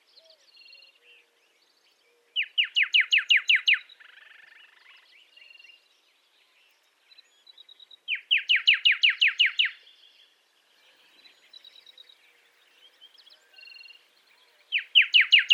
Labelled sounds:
Pyrrhuloxia (Cardinalis sinuatus)
- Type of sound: song